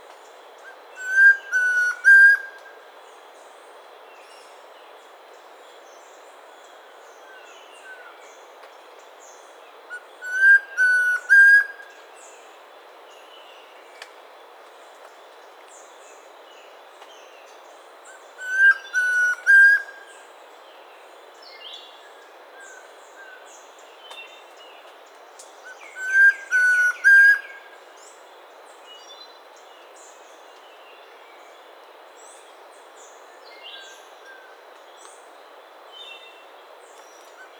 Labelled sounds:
Chestnut-crowned Antpitta (Grallaria ruficapilla)
- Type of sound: song
- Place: Santuario de Flora y Fauna Otún-Quimbaya, Pereira, Risaralda, Colombia
- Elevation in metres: 1700
- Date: 2018-11-14 09:00